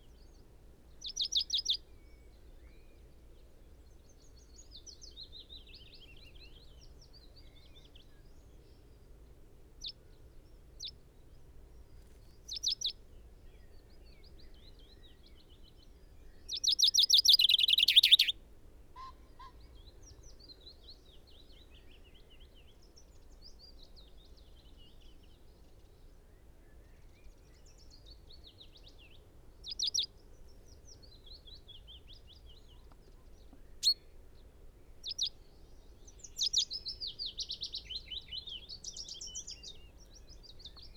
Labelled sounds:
Common Chaffinch (Fringilla coelebs)
- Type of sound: song